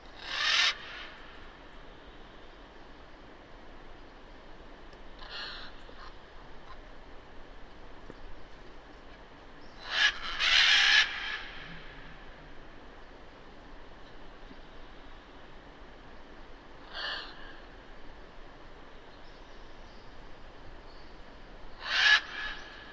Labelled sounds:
Military Macaw (Ara militaris)
- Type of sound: call
- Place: canyon del sabino Santa María Tecomavaca, Santa María Tecomavaca, Oaxaca, Mexico
- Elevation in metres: 650
- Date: 2017-07-29 10:30
- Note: wildtronics mono amplified DR 05 bird perched